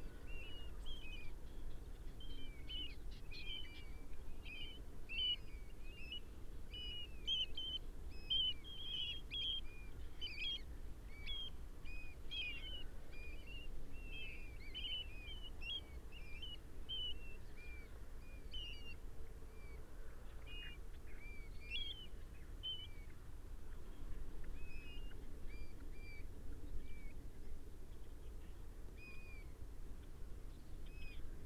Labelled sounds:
European Golden Plover (Pluvialis apricaria)